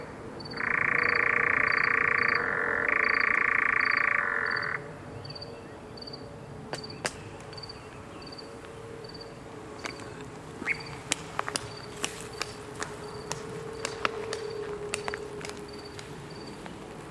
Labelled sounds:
European Nightjar (Caprimulgus europaeus)
- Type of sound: call, song
- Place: Berlin, Berlin, Germany
- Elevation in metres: 60
- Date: 2012-05-21 19:00